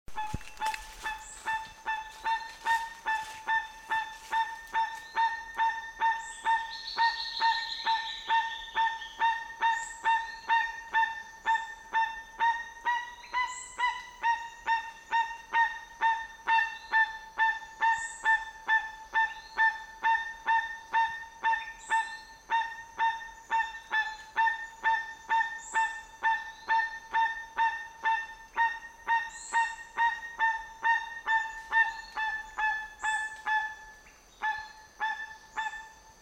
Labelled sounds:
Crested Guan (Penelope purpurascens)
- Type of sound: call
- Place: Cerro Azul (Birder's View), Panama
- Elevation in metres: 800
- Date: 2011-10-16
- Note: One bird. This went on and on for at least 15 minutes